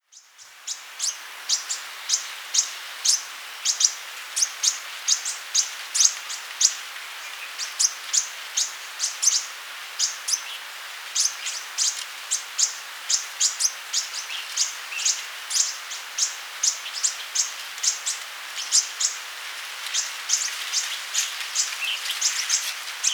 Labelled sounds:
Mrs. Gould's Sunbird (Aethopyga gouldiae)
- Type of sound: call
- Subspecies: dabryii
- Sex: female, male
- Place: Chiang Rai HRDI, Huai Chomphu, Mueang Chiang Rai District, Chiang Rai, Thailand
- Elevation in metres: 1530
- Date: 2023-12-25 10:02